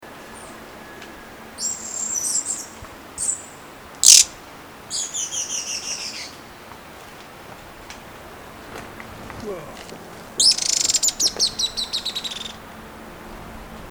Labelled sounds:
Juan Fernandez Firecrown (Sephanoides fernandensis)
- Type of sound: call
- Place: Juan Fernández, Valparaiso, Región de Valparaíso, Chile
- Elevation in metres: 460
- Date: 2016-11-20 10:30